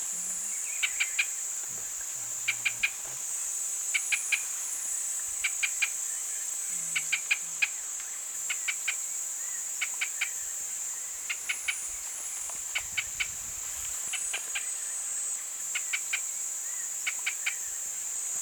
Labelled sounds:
Pinto's Spinetail (Synallaxis infuscata)
- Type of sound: call
- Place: RPPN Pedra D'Antas, Lagoa dos Gatos, Pernambuco, Brazil
- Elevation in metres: 550
- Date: 2022-03-13 15:00